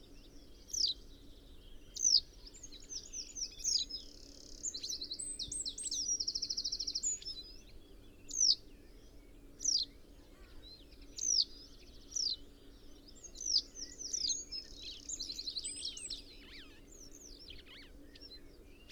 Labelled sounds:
Western Yellow Wagtail (Motacilla flava)